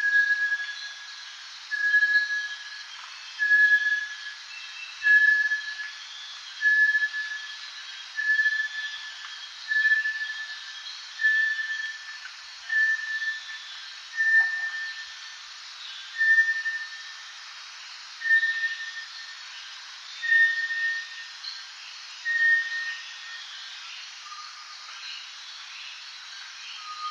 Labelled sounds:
Bartlett's Tinamou (Crypturellus bartletti)
- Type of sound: song